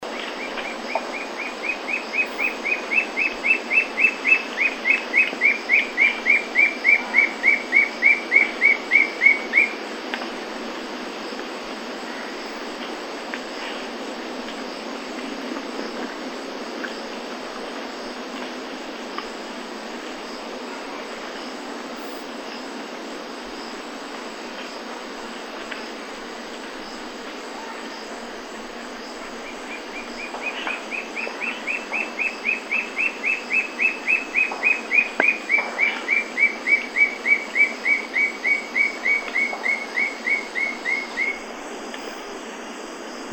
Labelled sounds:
Rufous-capped Nunlet (Nonnula ruficapilla)
- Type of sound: canto
- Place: FLONA de Carajás, Parauapebas-PA, Pará, Brazil
- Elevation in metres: 400
- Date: 2014-07-19 16:40
- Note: perch-height:8m; distance to observer:10m; habitat:Amazônia - Centro Xingu; recorder:Sony PCM-M10; microphone:Sennheiser ME-066; volume setting:??; weather:Ensolarado